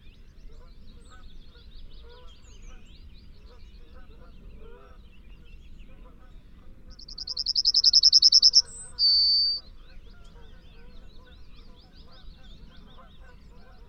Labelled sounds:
Yellowhammer (Emberiza citrinella)